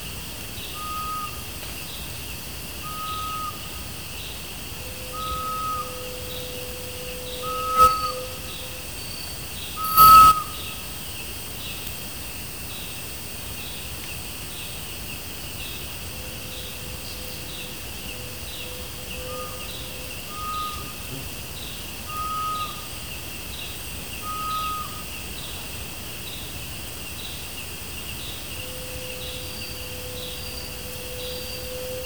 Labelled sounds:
Red-chested Owlet (Glaucidium tephronotum)
- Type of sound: song